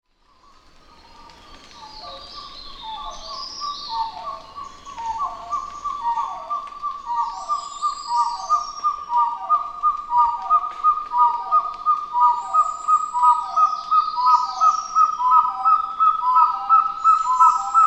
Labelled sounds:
Red-breasted Partridge (Arborophila hyperythra)
- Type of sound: song
- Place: Mount Kinabalu, Sabah, Borneo, Malaysia
- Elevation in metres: 1700